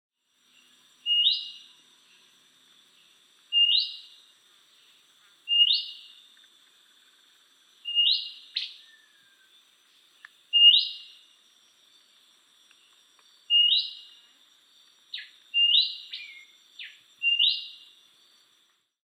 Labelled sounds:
Ferruginous Babbler (Pellorneum bicolor)
- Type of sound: song
- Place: Jenut Muda trail. Taman Negara, Pahang, Malaysia
- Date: 2014-05-30 11:00